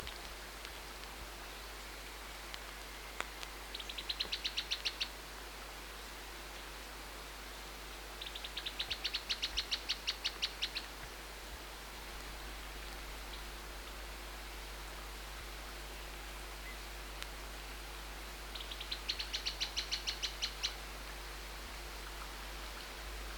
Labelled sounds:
White-throated Tyrannulet (Mecocerculus leucophrys)
- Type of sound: call, song
- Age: adult
- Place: Vallegrande (near Barrera), Vallegrande, Departamento de Santa Cruz, Bolivia
- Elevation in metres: 1100
- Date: 2022-06-05 11:17